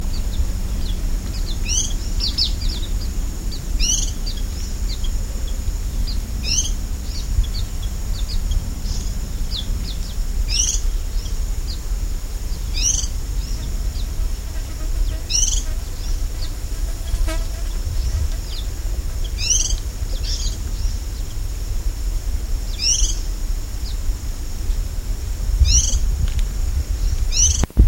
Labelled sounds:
Capped White-eye (Zosterops fuscicapilla)
- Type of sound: call
- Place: Mile 50, Freeport, Papua, Indonesia
- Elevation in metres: 1200
- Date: 1997-02-16 10:35
- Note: Adults with a fledgling